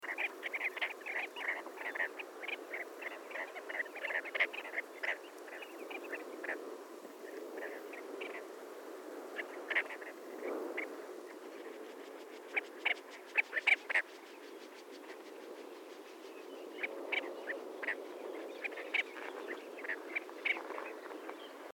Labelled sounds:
Chestnut-bellied Sandgrouse (Pterocles exustus)
- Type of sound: flight call
- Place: Sohar Sun Farm, Oman
- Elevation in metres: 50
- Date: 2010-01-25 07:30